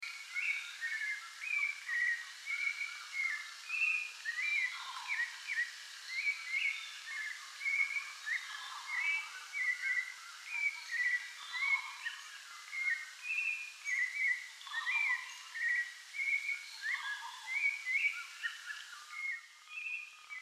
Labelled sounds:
Hauxwell's Thrush (Turdus hauxwelli)
- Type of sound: song
- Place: Puerto Ballivian, Trinidad, Bolivia
- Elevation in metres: 150
- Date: 2021-11-11 06:54